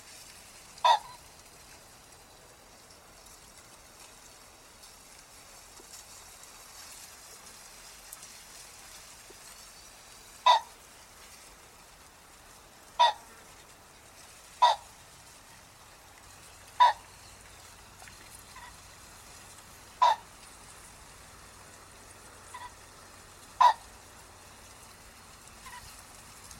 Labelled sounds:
Common Pheasant (Phasianus colchicus)
- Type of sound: call
- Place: Veiga da Areosa (near Viana do Castelo), Viana do Castelo, Portugal
- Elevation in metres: 10
- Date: 2023-10-05 11:36